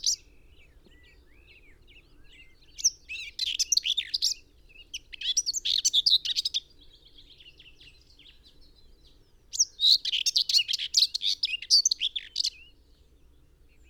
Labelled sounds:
Common Whitethroat (Curruca communis)
- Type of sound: song
- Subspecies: communis
- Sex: male
- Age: adult
- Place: Ryedale District, (near Helperthorpe), North Yorkshire, England, United Kingdom
- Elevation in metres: 80
- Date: 2020-07-11 07:06